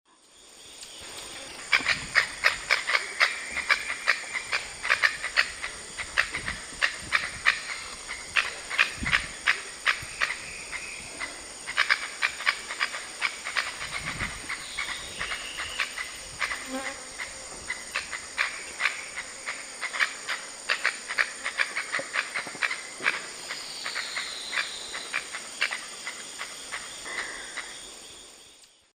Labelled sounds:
Ivory-billed Aracari (Pteroglossus azara)
- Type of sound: calls
- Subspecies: flavirostris
- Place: Sucumbíos: 'Sacha Lodge', n bank Río Napo, Ecuador
- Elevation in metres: 220
- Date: 2004-12-02